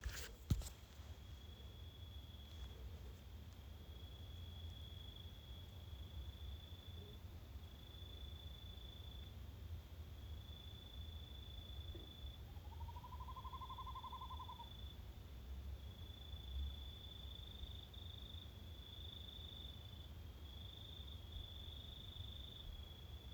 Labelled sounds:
Santa Marta Screech Owl (Megascops gilesi)
- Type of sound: feet song
- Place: El Dorado Lodge, Colombia
- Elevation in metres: 6200
- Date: 2023-02-22 03:30